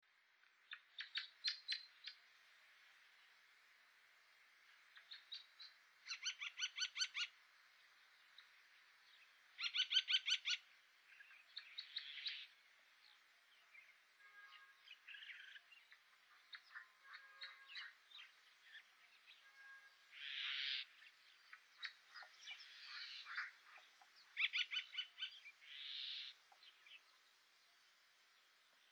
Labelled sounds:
Common Kestrel (Falco tinnunculus)
- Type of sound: alarm call, call
- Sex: female, male
- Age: adult
- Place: Shanghai, Shanghai Shi, Haiwan Town, China
- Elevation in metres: 0
- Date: 2022-10-23 12:53
- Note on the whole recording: kestrel pair chasing the magpie